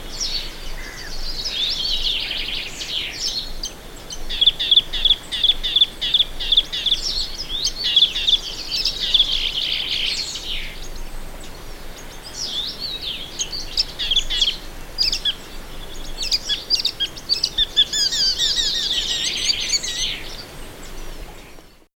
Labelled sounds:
Icterine Warbler (Hippolais icterina)
- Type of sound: song